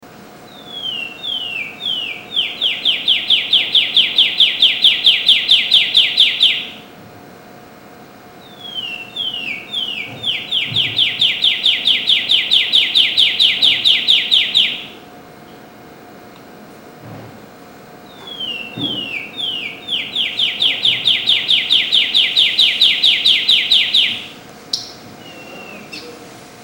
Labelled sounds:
Riverbank Warbler (Myiothlypis rivularis)
- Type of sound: song
- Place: Serra do Mar State Park. Picinguaba, Brazil
- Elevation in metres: 10
- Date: 1992-01-12